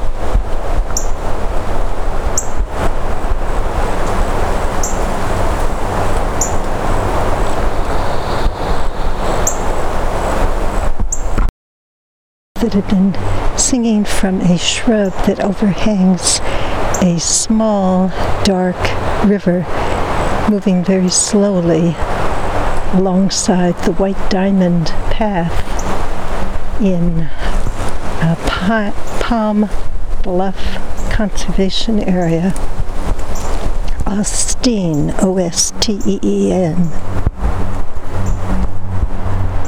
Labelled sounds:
Northern Cardinal (Cardinalis cardinalis)